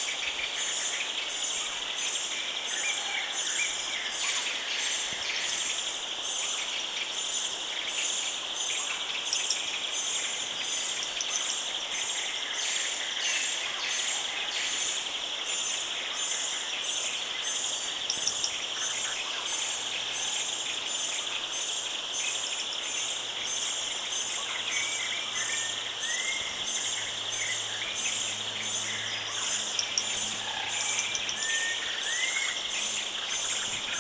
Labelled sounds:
Tanzanian Illadopsis (Illadopsis distans)